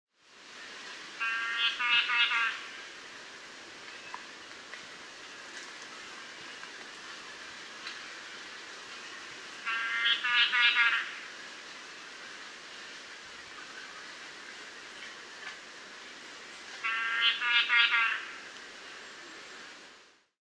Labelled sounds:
Saffron-crested Tyrant-Manakin (Neopelma chrysocephalum)
- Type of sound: song
- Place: Zanderij, Airport area, Suriname
- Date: 2009-03-14